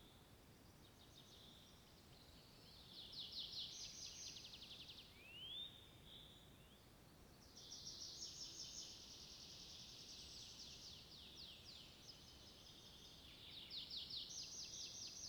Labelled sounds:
Tree Pipit (Anthus trivialis)
- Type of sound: song